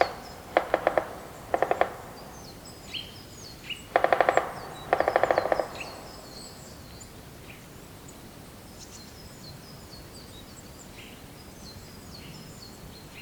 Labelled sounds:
Black Woodpecker (Dryocopus martius)